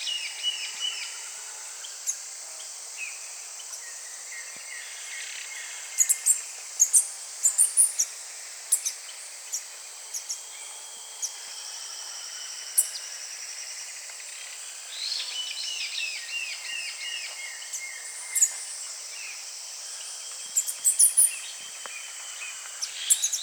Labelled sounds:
Opal-crowned Tanager (Tangara callophrys)
- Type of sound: call